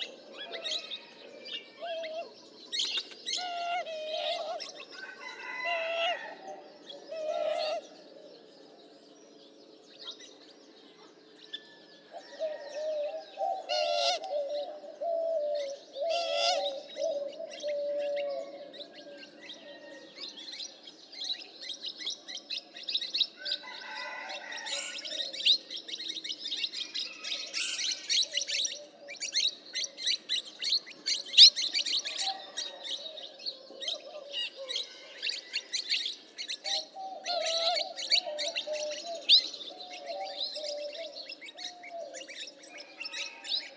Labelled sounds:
Mexican Parrotlet (Forpus cyanopygius)
- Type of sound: call